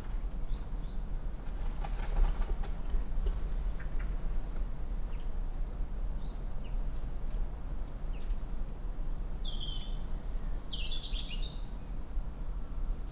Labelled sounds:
Long-tailed Tit (Aegithalos caudatus)
- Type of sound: call